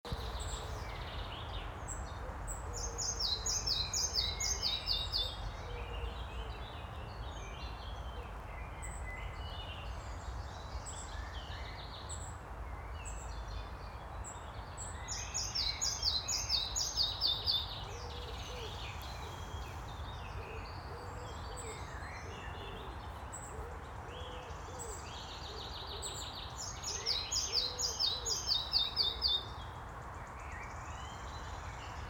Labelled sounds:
Red-breasted Flycatcher (Ficedula parva)
- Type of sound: song
- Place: Solna, Solna Municipality, Stockholm County, Sweden
- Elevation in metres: 40
- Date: 2022-05-21 06:05